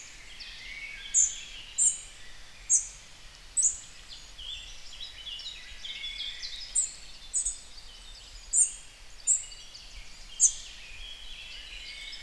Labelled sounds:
Spotted Flycatcher (Muscicapa striata)
- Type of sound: song